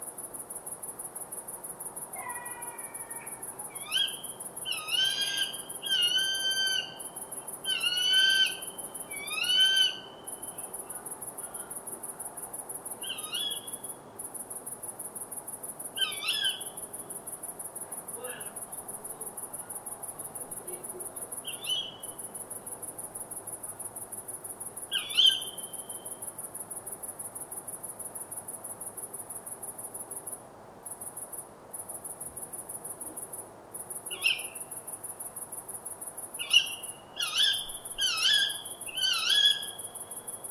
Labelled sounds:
Tawny Owl (Strix aluco)
- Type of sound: call
- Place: Kreisfreie Stadt Erlangen (near Erlangen), Mittelfranken, Bayern, Germany
- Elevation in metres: 300
- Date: 2021-09-01 21:58
- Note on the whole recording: Compared to the other nights closer to the recording device